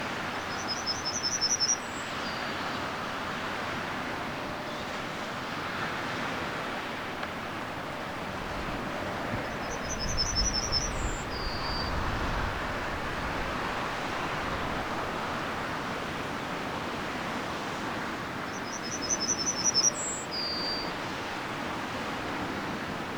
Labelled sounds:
Yellowhammer (Emberiza citrinella)
- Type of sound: song
- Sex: male
- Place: Gedser Odde, Gedser Point, most southern point of Scandinavia, Denmark
- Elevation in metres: 8
- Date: 2013-05-05 09:31
- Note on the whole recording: Pretty noisy due to waves in the background